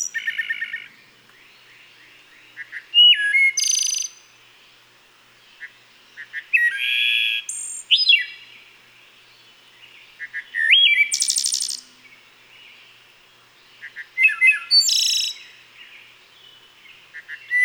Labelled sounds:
Wood Thrush (Hylocichla mustelina)
- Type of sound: dawn song